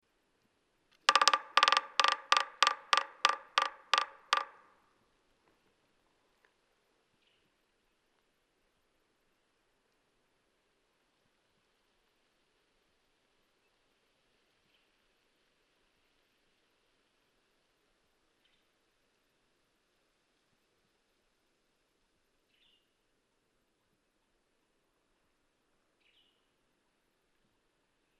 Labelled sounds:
Williamson's Sapsucker (Sphyrapicus thyroideus)
- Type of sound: drumming
- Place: Carnero Pass, Saguache Co., Colorado, United States
- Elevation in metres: 3100
- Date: 2012-05-29 09:00
- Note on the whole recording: natural sound; drum from a male bird on a dead aspen tree, in the middle of spruce-fir forest with some Lodgepole and Bristlecone pine, and aspen